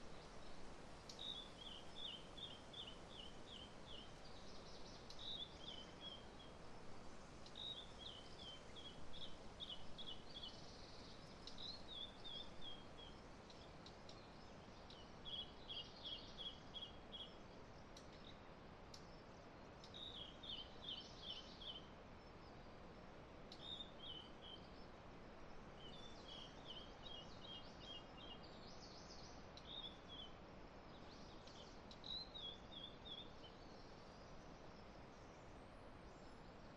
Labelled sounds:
Zappey's Flycatcher (Cyanoptila cumatilis)
- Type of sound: song